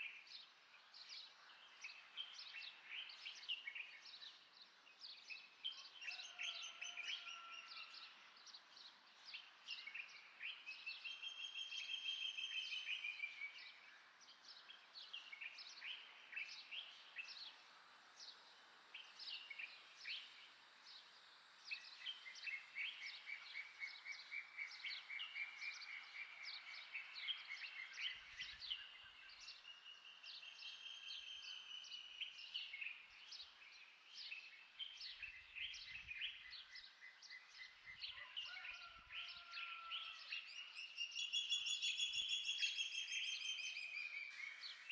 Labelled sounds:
Senegal Thick-knee (Burhinus senegalensis)
- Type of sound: song